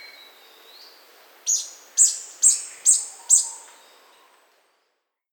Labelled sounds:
Yellow-margined Flatbill (Tolmomyias flavotectus)
- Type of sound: song
- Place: Achiote, Colón, Panama
- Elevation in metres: 10
- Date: 2019-02-13 10:30